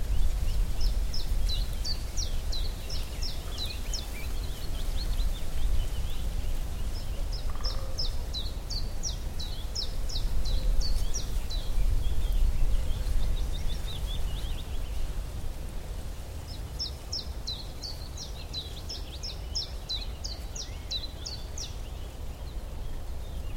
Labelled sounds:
Common Chiffchaff (Phylloscopus collybita)
- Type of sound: song